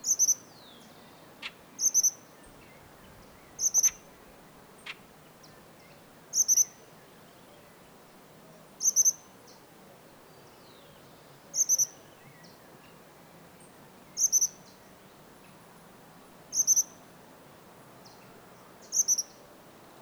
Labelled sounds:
Tropical Kingbird (Tyrannus melancholicus)
- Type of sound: song